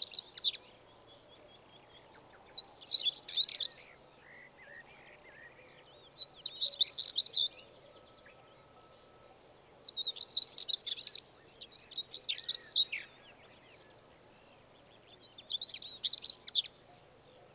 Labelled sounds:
European Stonechat (Saxicola rubicola)
- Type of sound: song